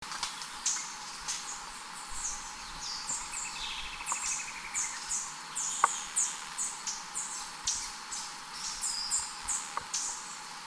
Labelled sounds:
Yellow-backed Tanager (Hemithraupis flavicollis)
- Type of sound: call
- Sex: male
- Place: Caravelas, Bahia, Brazil
- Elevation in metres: 30
- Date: 2017-04-22 07:00
- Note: FCF2067 - Fonoteca Casa da Floresta